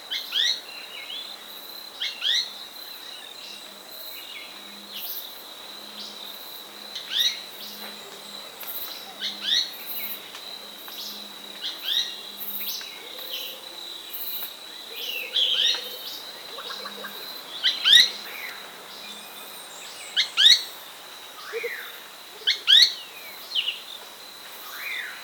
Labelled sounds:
Azara's Spinetail (Synallaxis azarae)
- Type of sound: song